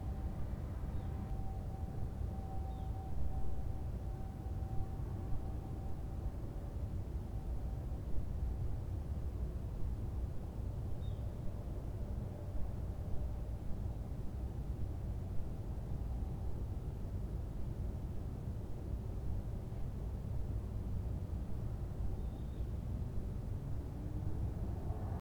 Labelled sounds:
Little Ringed Plover (Charadrius dubius)
- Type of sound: flight call
- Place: Tarnos, Landes, Nouvelle-Aquitaine, France
- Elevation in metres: 40
- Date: 2017-09-22 05:30
- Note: Permanent night recording from my balcony, located in peri-urban context to 5km from the Atlantic coastal, close to the Pyrenees. Night monitoring of migratory birds. No filter